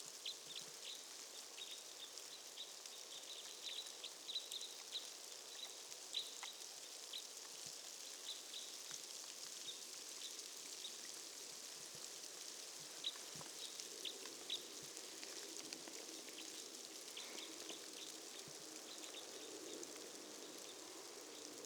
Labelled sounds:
Red Crossbill (Loxia curvirostra)
- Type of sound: flight call
- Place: Grande-Rivière Château, Jura, Bourgogne-Franche-Comté, France
- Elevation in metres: 1100
- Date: 2021-04-18 07:30